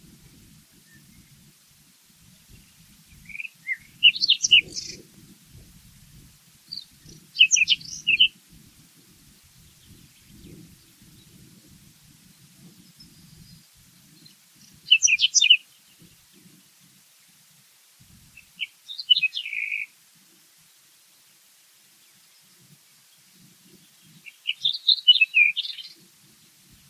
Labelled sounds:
Whinchat (Saxicola rubetra)
- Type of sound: song